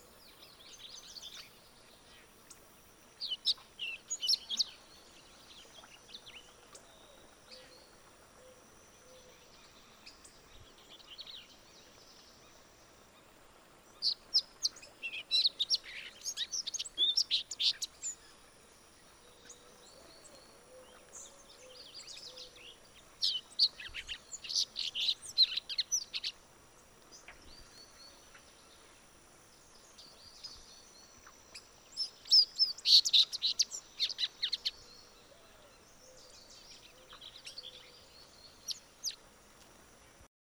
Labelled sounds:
Song Sparrow (Melospiza melodia)
- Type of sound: subsong